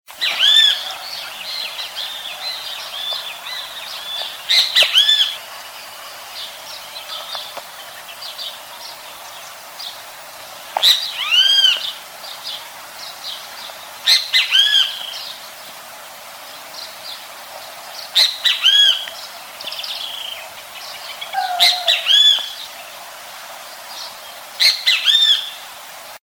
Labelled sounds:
Great Kiskadee (Pitangus sulphuratus)
- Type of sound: song
- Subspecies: argentinus
- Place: Florencio Varela, Buenos Aires, Argentina
- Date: 2005-12-25